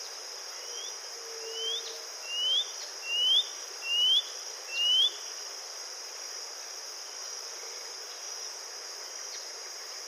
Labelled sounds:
White-bellied Seedeater (Sporophila leucoptera)
- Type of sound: song
- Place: 6km north of Perequê, RJ, Brazil
- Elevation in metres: 20
- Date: 2015-12-11 08:00